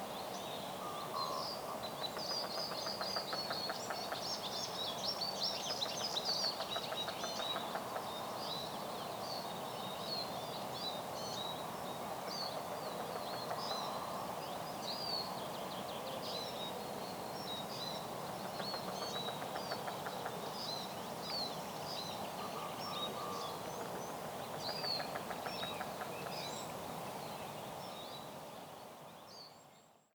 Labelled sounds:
Common Merganser (Mergus merganser)